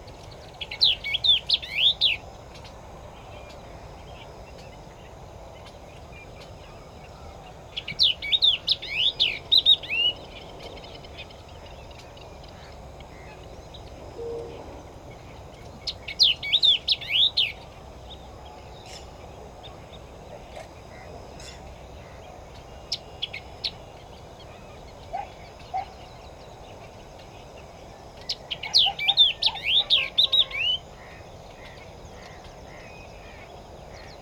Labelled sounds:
Yellow-eyed Babbler (Chrysomma sinense)
- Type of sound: song